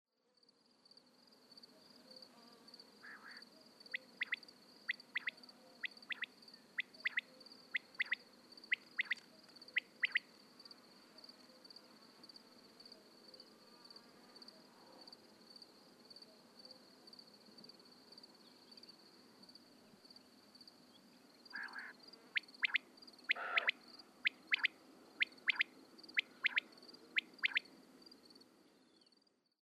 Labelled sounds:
Common Quail (Coturnix coturnix)
- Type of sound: song
- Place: Pieńki, Podlaskie Voivodeship, Poland
- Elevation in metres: 150
- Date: 2017-06-09 21:30
- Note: habitat: wet meadow